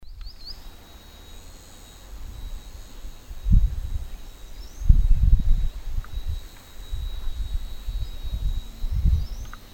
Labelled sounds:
Solitary Sandpiper (Tringa solitaria)
- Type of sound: flight call
- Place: Zamorano University campus (farm pond), San Antonio de Oriente, Francisco Morazán, Honduras
- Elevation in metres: 800
- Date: 2014-05-04 10:00